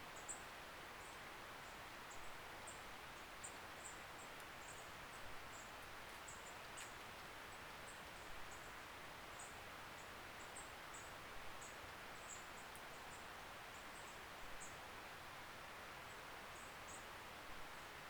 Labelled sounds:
Long-tailed Tit (Aegithalos caudatus)
- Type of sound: call